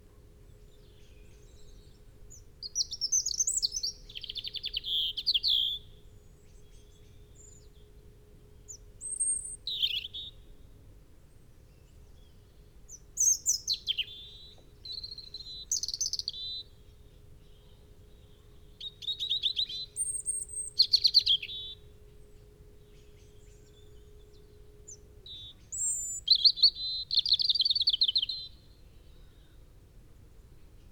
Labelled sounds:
European Robin (Erithacus rubecula)
- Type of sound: song
- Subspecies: melophilus
- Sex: male
- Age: adult
- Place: Ryedale District (near Helperthorpe), North Yorkshire, England, United Kingdom
- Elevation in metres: 80
- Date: 2021-01-31 08:22